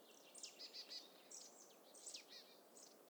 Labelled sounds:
Marsh Tit (Poecile palustris)
- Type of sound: song
- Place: Verrone, Biella, Piedmont, Italy
- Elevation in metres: 260
- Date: 2014-06-06 09:00